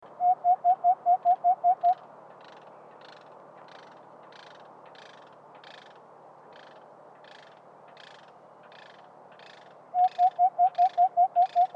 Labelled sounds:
Red-fronted Barbet (Tricholaema diademata)
- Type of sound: song
- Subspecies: massaica
- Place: Ndutu Safari Lodge, Ngorongoro, Arusha Region, Tanzania
- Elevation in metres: 1600
- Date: 2017-11-03 13:17